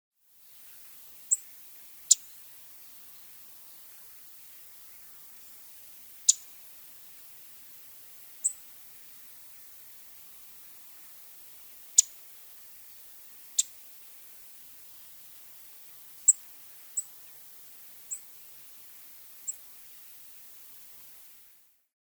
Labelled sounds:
Black-throated Grey Warbler (Setophaga nigrescens)
- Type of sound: call, flight call
- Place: Kitchen Creek Rd (north section) Cleveland National Forest, San Diego Co, California, United States
- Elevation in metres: 1600
- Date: 2021-08-28 07:24